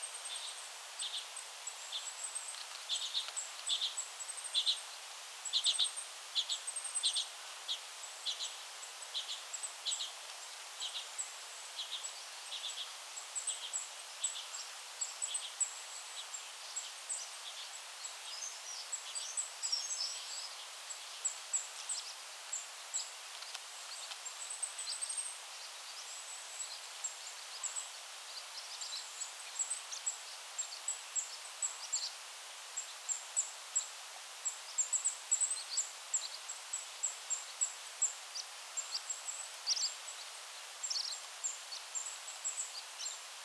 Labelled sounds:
Goldcrest (Regulus regulus)